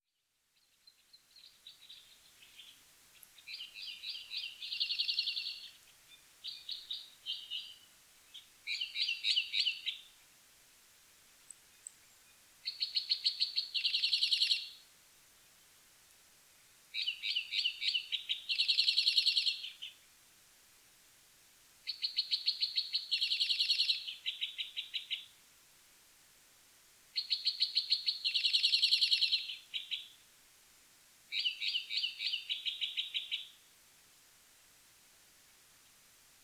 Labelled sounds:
Two-barred Crossbill (Loxia leucoptera)
- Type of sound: call, song
- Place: Överrödå, Umeå, Västerbottens län, Sweden
- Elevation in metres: 280
- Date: 2020-02-27 07:00